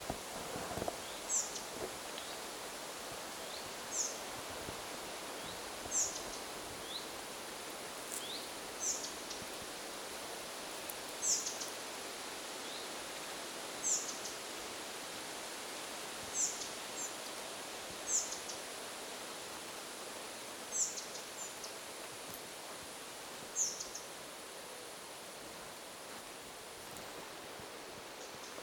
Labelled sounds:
Spotted Flycatcher (Muscicapa striata)
- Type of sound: alarm call
- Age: adult
- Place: Sainte-Hélène, Morbihan, Bretagne, France
- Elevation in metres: 10
- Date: 2019-07-26 20:46
- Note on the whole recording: Foret mixte